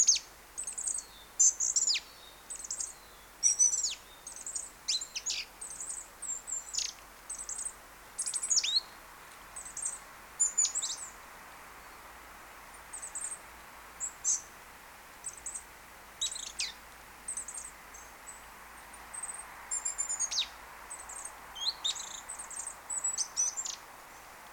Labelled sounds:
Goldcrest (Regulus regulus)